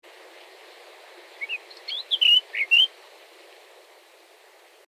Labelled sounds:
Eurasian Blackcap (Sylvia atricapilla)
- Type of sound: song
- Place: Bobingen / Schwettinger -in Bayern, Germany
- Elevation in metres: 516
- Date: 2018-06-28